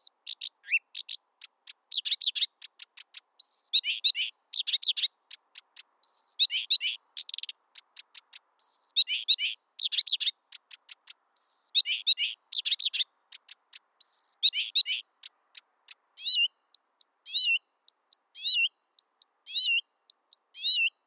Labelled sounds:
Blyth's Reed Warbler (Acrocephalus dumetorum)
- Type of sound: song